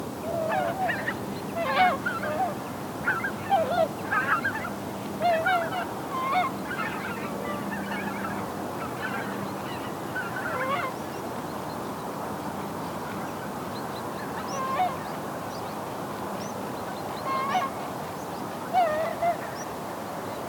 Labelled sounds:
Tundra Swan (Cygnus columbianus)
- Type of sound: call, flight call
- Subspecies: bewickii
- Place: Essen, Antwerpen, Vlaanderen, Belgium
- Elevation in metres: 20
- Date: 2020-12-10 09:00